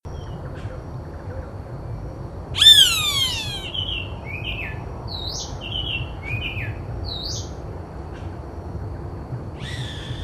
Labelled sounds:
Roadside Hawk (Rupornis magnirostris)
- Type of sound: call
- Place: Santa Cruz de la Sierra, Provincia de Andrés Ibáñez, Santa Cruz, Bolivia
- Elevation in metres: 460
- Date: 2015-11-22 06:00
- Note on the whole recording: Ecological Park of Yvaga Guazu, native forest; bird perched, videotaped event